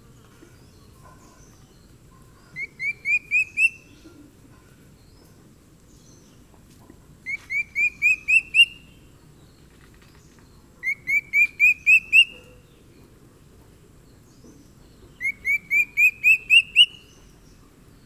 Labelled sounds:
Fork-tailed Drongo-Cuckoo (Surniculus dicruroides)